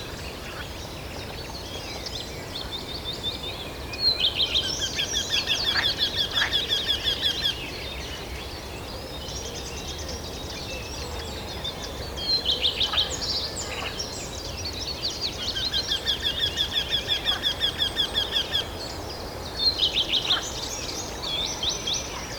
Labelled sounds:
Eurasian Wryneck (Jynx torquilla)
- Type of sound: song